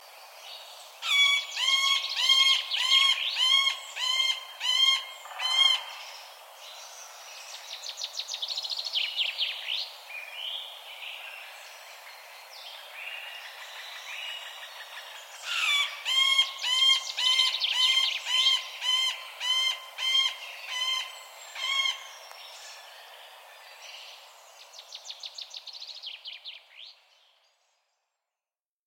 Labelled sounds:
Middle Spotted Woodpecker (Dendrocoptes medius)
- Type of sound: song
- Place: Corcelles-Cormondrèche, Boudry, Canton of Neuchâtel, Switzerland
- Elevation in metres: 700
- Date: 2016-03-10 08:00
- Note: Deciduous broadleaf forest with lots of old tall oak trees (Quercus robur)